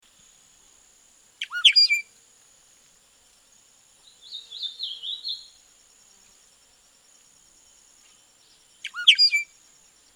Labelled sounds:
Scarlet-headed Blackbird (Amblyramphus holosericeus)
- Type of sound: song
- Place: Transpantaneira km 100, Mato Grosso, Brazil
- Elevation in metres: 110
- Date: 2012-10-14 11:00
- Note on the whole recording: songs from the same male bird as in XC116261